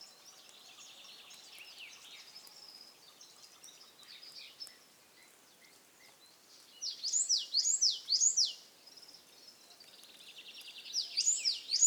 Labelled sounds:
Coal Tit (Periparus ater)
- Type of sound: song